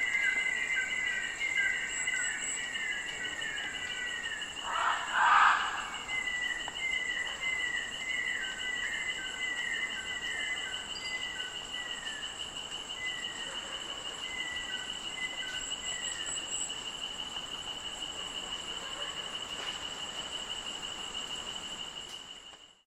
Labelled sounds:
Guianan Cock-of-the-rock (Rupicola rupicola)